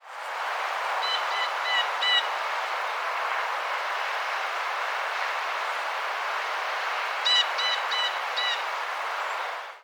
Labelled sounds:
Blue Jay (Cyanocitta cristata)
- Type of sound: call
- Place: Biddeford Beach (East Point Sanctuary), York County, Maine, United States
- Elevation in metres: 10
- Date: 2017-06-07 10:40